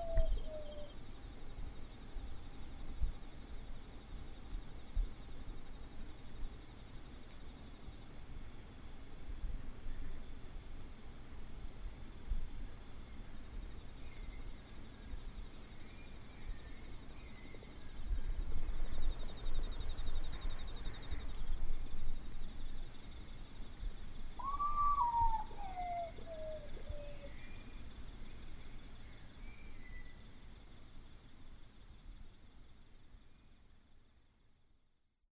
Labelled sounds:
Common Potoo (Nyctibius griseus)
- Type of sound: song